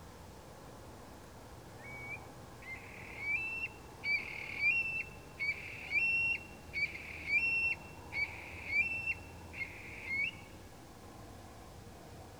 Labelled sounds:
Eurasian Stone-curlew (Burhinus oedicnemus)
- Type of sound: call, flight call, nocturnal flight call
- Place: Arrondissement de la Rochelle (near Saint-Xandre), Charente-Maritime, Nouvelle-Aquitaine, France
- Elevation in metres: 20
- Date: 2022-08-11 04:46